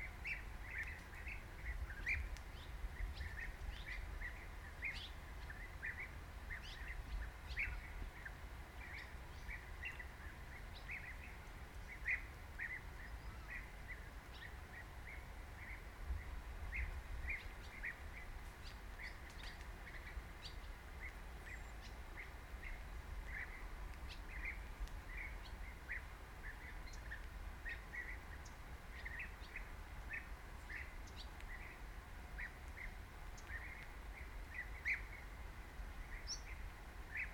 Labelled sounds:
European Bee-eater (Merops apiaster)
- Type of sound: flight call